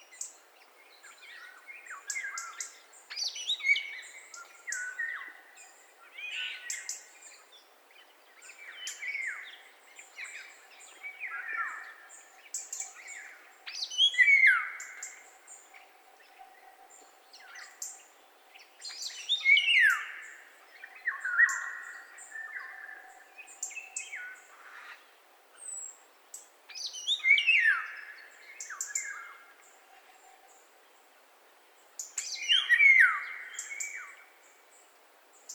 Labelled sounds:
Eurasian Golden Oriole (Oriolus oriolus)